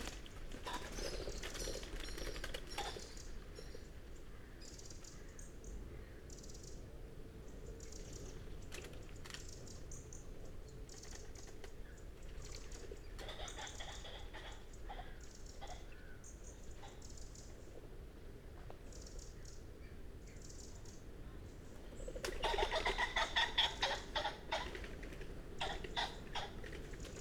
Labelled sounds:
Common Pheasant (Phasianus colchicus)
- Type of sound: call